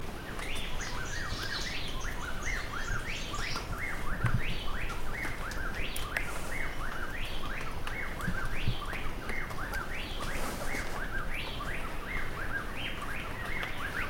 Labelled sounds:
Plain-tailed Wren (Pheugopedius euophrys)
- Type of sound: song
- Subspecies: atriceps
- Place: Reserva Tapichalaca, trail behind Casa Simpson, Zamora Chinchipe, Ecuador
- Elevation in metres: 2500
- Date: 2020-02-05 06:48